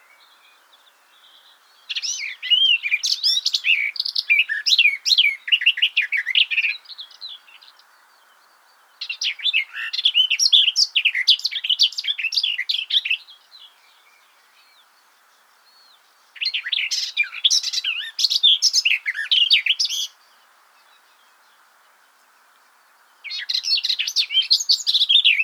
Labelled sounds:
Garden Warbler (Sylvia borin)
- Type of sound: song